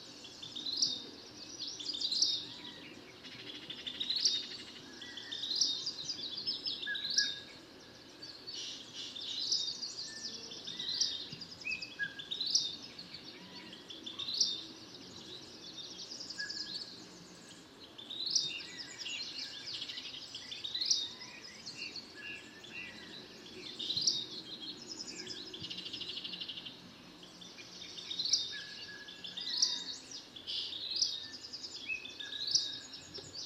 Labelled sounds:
Vermilion Flycatcher (Pyrocephalus obscurus)
- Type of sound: dawn song